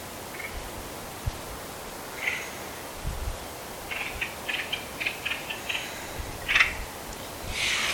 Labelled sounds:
Red-headed Woodpecker (Melanerpes erythrocephalus)
- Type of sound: call
- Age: adult
- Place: Crosby Township (near Harrison), Hamilton County, Ohio, United States
- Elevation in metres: 200
- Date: 2023-01-10 12:47
- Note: Up to seven birds loosely associating in oak-hickory forest as they foraged mostly in the upper strata of trees, with a bird or two occasionally coming down below eye level. Birds heard in this audio giving the rattle call